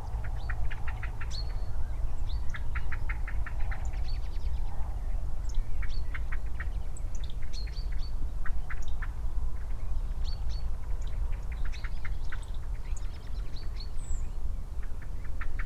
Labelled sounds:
Common Blackbird (Turdus merula)